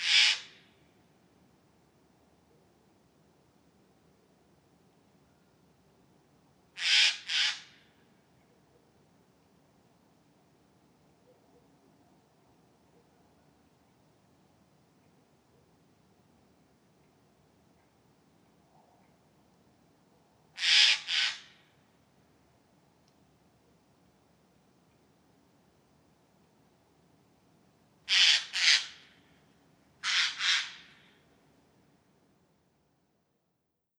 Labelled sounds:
Eurasian Jay (Garrulus glandarius)
- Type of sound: call